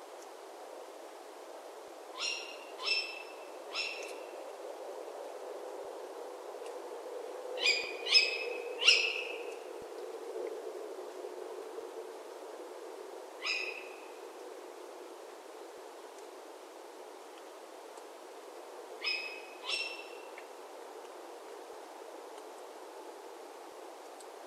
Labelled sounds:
Tawny Owl (Strix aluco)
- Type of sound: call